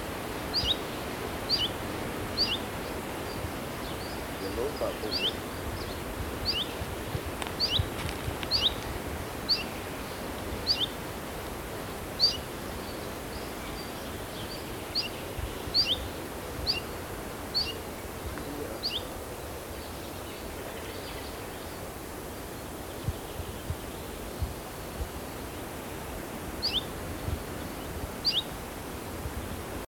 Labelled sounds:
Common Chiffchaff (Phylloscopus collybita)
- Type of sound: alarm call